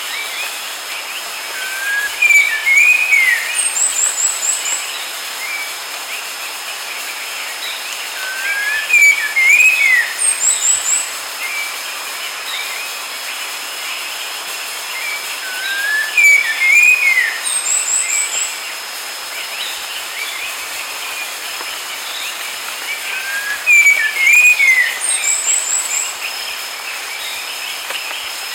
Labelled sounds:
Spot-winged Thrush (Geokichla spiloptera)
- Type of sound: call, song
- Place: Thurusevana Road, Ratnapura, Sabaragamuwa Province, Sri Lanka
- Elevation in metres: 320
- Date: 2007-03-04 07:00
- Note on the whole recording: Song and calls of two birds in middle storey of forest patch above Koskulana Ganga river